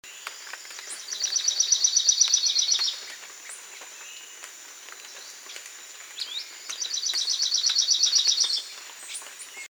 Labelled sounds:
Tooth-billed Wren (Odontorchilus cinereus)
- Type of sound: song
- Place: Guajará-Mirim, RO. c.20 km SE of Pakaas Palafitas Lodge, Brazil
- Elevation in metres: 130
- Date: 2003-03-27 06:48